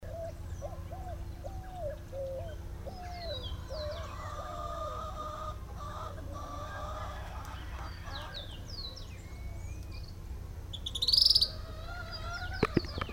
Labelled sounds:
Tropical Kingbird (Tyrannus melancholicus)
- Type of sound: call
- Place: Laguna Villa Royal, Caserío La Paz, Honduras
- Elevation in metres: 1000
- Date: 2015-11-22 07:30